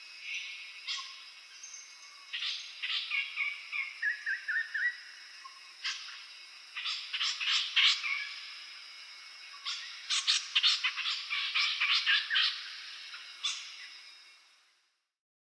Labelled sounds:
Ochraceous Bulbul (Alophoixus ochraceus)